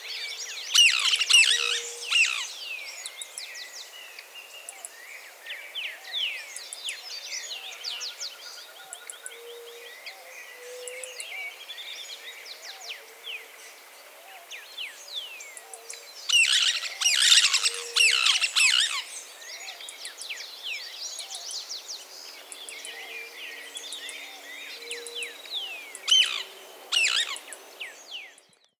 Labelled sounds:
Boat-billed Flycatcher (Megarynchus pitangua)
- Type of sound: call
- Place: Mana Dulce, Cundinamarca, Colombia
- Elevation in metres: 380
- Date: 2020-04-06 08:00